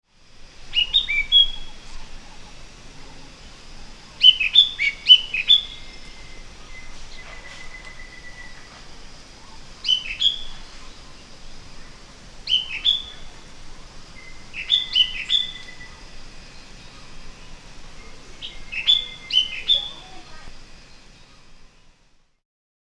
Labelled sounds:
Chestnut Bulbul (Hemixos castanonotus)
- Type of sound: song
- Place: Tam Dao, Vietnam
- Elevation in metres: 800